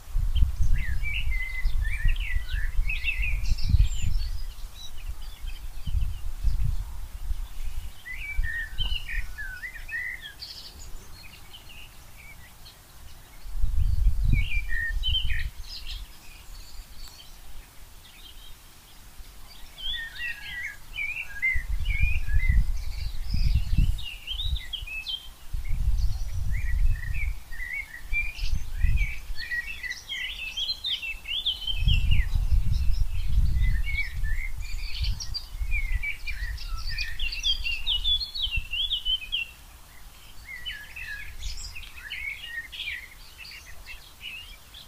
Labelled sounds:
Common Blackbird (Turdus merula)
- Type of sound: song